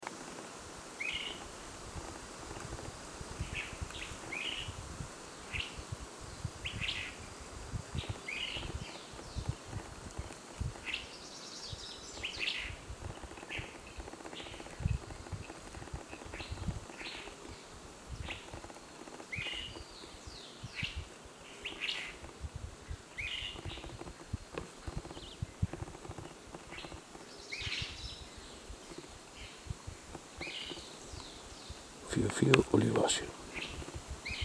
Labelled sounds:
Olivaceous Elaenia (Elaenia mesoleuca)
- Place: Cañas, Departamento de Tacuarembó (Quebrada detras de casco Estancia Bichadero), Uruguay
- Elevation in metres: 240
- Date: 2021-11-24 08:00